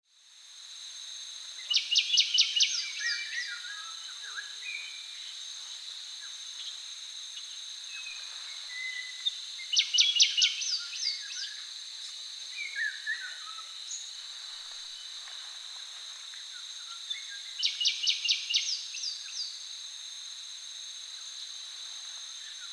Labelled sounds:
Cinnamon Bracken Warbler (Bradypterus cinnamomeus)
- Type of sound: song
- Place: Echuya Central Forest Reserve, Kabale, Western Region, Uganda
- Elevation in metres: 2400
- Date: 2015-02-25 08:17